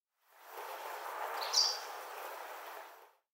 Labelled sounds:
White Wagtail (Motacilla alba)
- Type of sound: call
- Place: Stansted Airport London (near Takeley), Essex, England, United Kingdom
- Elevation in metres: 100
- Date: 2022-05-21 15:30